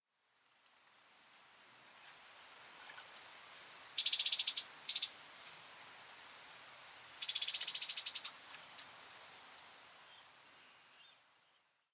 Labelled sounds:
Cetti's Warbler (Cettia cetti)
- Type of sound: alarm call
- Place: Sentina Natural Regional Reserve, San Benedetto del Tronto, AP, Italy
- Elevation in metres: 0
- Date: 2017-09-22 14:00